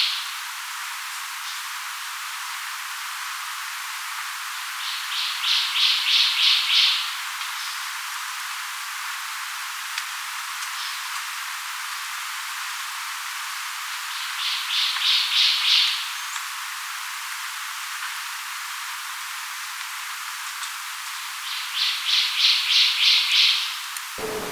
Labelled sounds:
Evergreen Forest Warbler (Bradypterus lopezi)
- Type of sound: song